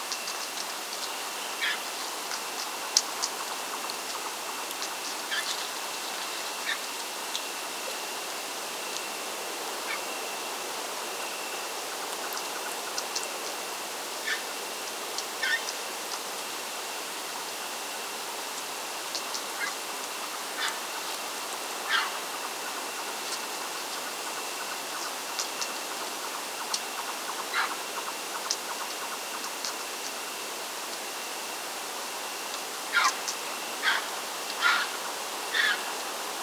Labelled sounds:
Griffon Vulture (Gyps fulvus)
- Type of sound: call